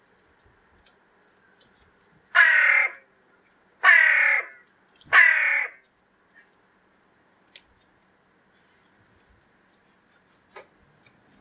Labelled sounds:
Hooded Crow (Corvus cornix)
- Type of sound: call
- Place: Berlin-Kreuzberg, Germany
- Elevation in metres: 40
- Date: 2022-08-01 08:39